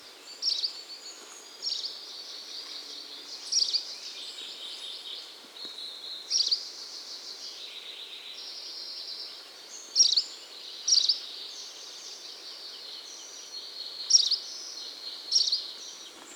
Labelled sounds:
Two-barred Warbler (Phylloscopus plumbeitarsus)
- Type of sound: call
- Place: Road to Teplie Ozera, Irkutsk Oblast, Russian Federation
- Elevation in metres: 480
- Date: 2019-06-20 05:00